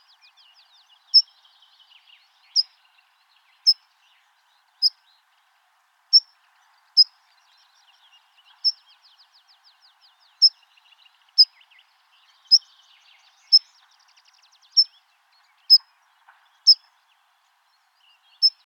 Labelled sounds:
Tree Pipit (Anthus trivialis)
- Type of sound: call